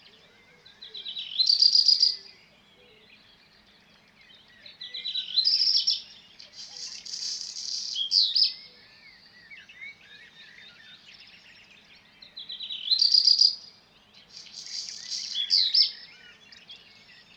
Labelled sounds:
Black Redstart (Phoenicurus ochruros)
- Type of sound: song